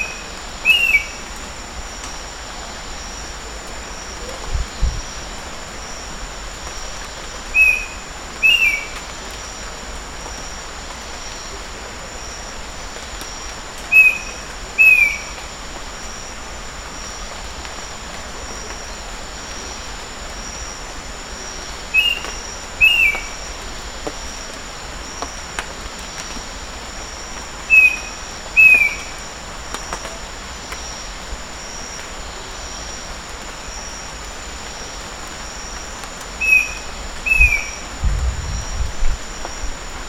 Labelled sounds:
Chestnut-backed Antbird (Poliocrania exsul)
- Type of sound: song